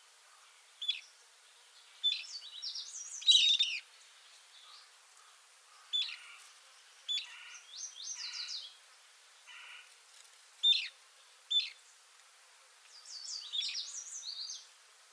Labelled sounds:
Northern Beardless Tyrannulet (Camptostoma imberbe)
- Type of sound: call